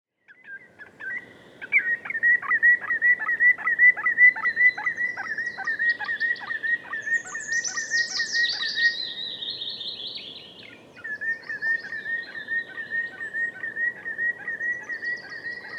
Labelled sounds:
Common Greenshank (Tringa nebularia)
- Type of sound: song
- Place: Älvdalen Municipality, Dalarna County, Sweden
- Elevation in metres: 700
- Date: 2022-05-29 06:30